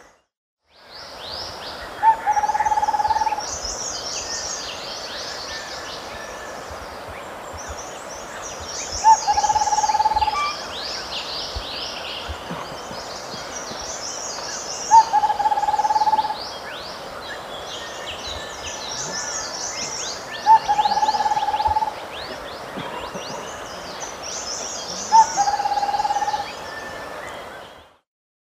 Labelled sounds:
White-browed Scimitar Babbler (Pomatorhinus schisticeps)
- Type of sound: song